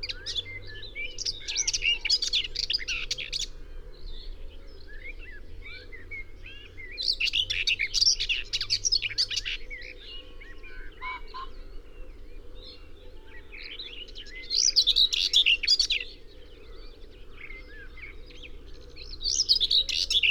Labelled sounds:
Common Whitethroat (Curruca communis)